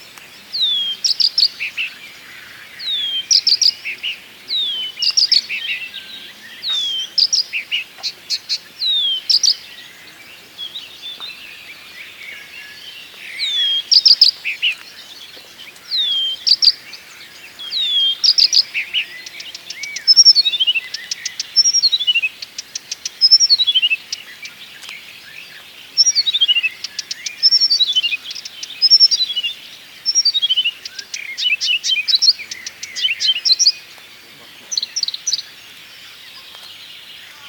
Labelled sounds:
Blyth's Reed Warbler (Acrocephalus dumetorum)
- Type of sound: song